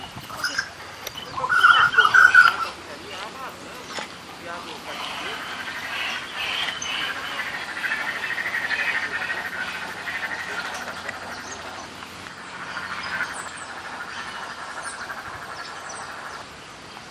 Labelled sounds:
Greater Ani (Crotophaga major)
- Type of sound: song
- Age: adult
- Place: Setor Samambaia, mata seca, perto da UFG-Agronomia, Goiânia-Goiás, Brazil
- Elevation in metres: 750
- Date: 2020-11-25 7:23